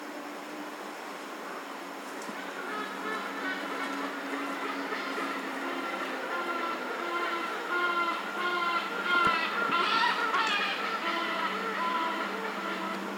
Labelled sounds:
Silvery-cheeked Hornbill (Bycanistes brevis)
- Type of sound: flight call
- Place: Karatu, Arusha Region, Tanzania
- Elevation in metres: 1000
- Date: 2018-06-09 15:00